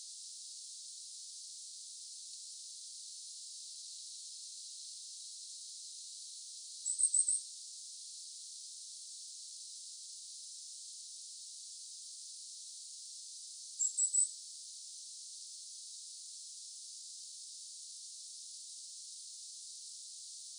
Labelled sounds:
Coal Tit (Periparus ater)
- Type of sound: call